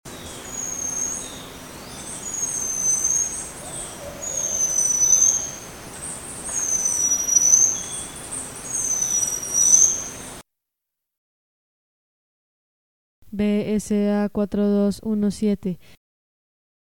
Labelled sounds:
Andean Laniisoma (Laniisoma buckleyi)
- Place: Territorio Kofán, Cuenca alta de los ríos Rumiyaco y Ranchería-Maloca Taita Querubín, Colombia
- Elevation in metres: 800
- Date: 1998-01-09